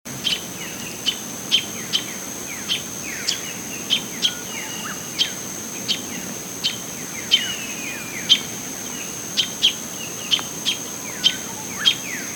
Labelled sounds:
Pale-legged Hornero (Furnarius leucopus)
- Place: SFF Los Colorados, Colombia
- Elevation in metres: 300
- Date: 1996-01-08